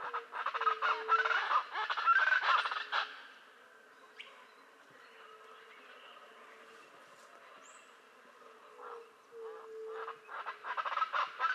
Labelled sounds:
Rufous-bellied Chachalaca (Ortalis wagleri)
- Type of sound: song